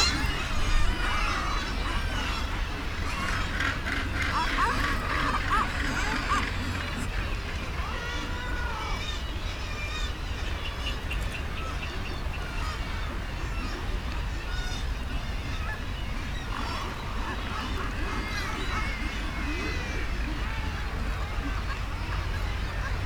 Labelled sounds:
Common Murre (Uria aalge)
- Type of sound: call